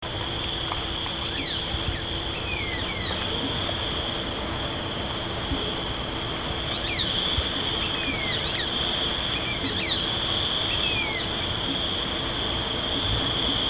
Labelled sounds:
Maranon Spinetail (Synallaxis maranonica)
- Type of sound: call
- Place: Chito, 20km SE Zumba, Loja Province, Ecuador
- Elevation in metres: 1000
- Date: 2001-05-27 15:30